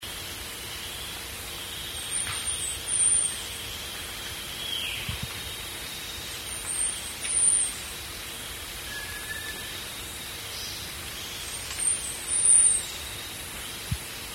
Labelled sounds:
Chestnut-capped Brushfinch (Arremon brunneinucha)
- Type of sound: song
- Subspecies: frontalis
- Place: Morona-Santiago: w-slope Cord. de Cutucú, Ecuador
- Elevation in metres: 1650
- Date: 2002-08-19 07:25